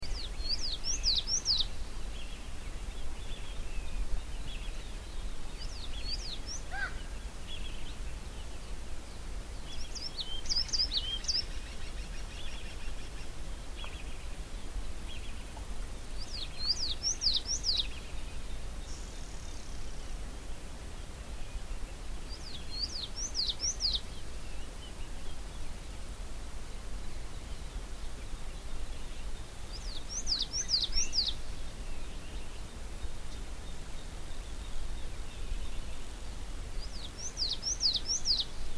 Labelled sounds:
Golden-breasted Bunting (Emberiza flaviventris)
- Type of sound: song
- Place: Graaff-Reinet, Western District, Eastern Cape, South Africa
- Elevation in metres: 850
- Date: 2016-01-05 07:30